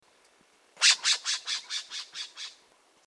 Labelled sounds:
Island Scrub Jay (Aphelocoma insularis)
- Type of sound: flight call
- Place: Scorpion Canyon, Santa Cruz Island, CA, United States
- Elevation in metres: 50
- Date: 2015-05-04 10:32